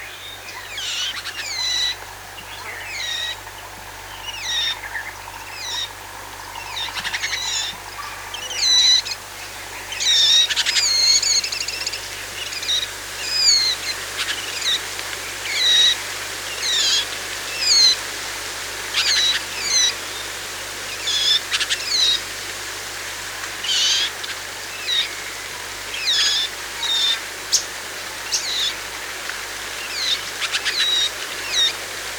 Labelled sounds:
Common Iora (Aegithina tiphia)
- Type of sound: begging call, call
- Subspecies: humei
- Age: juvenile
- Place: Ramdara, Pune, Maharashtra, India
- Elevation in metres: 600
- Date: 2014-09-19 11:09
- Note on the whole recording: The calls of couple of fledgelings that the parents were feeding on a tree. Brief calls of parents. Both male and female adults were present